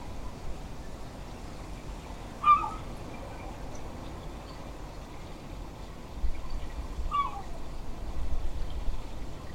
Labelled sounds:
European Herring Gull (Larus argentatus)
- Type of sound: nocturnal flight call
- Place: Whitburn Coastal Park, Tyne and Wear, England, United Kingdom
- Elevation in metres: 20
- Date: 2021-02-25 23:38
- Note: Distinctive call